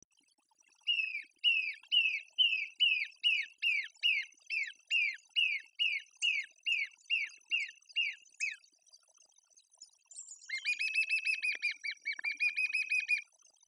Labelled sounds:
Sibilant Sirystes (Sirystes sibilator)
- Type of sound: song
- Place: Floresta Ombrófila de Transição, Mata da Água Fria, Guaraí, Tocantins, Brazil
- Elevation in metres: 280
- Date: 2014-03-15 09:00